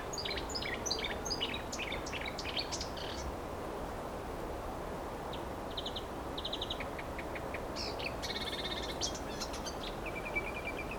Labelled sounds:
Marsh Warbler (Acrocephalus palustris)
- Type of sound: song